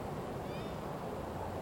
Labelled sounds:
Long-eared Owl (Asio otus)
- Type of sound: call
- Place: Mogiła, Kraków, małopolskie, Poland
- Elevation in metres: 40
- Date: 2015-04-19 22:00
- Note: Reaction on Little Owl stimulation. Came and called